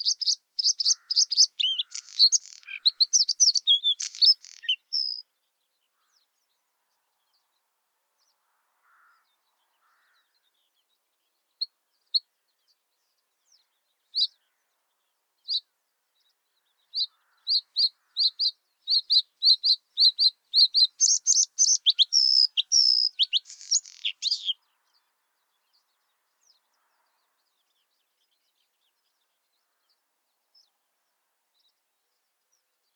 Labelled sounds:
Bluethroat (Luscinia svecica)
- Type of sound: song